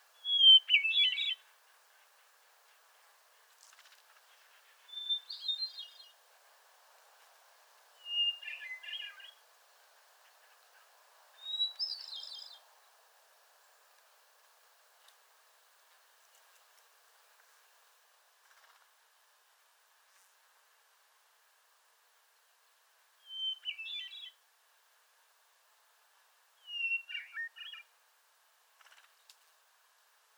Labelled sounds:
Hermit Thrush (Catharus guttatus)
- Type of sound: song